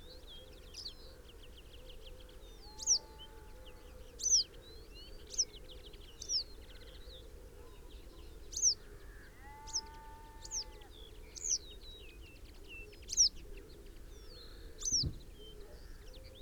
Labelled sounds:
Western Yellow Wagtail (Motacilla flava)
- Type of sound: flight call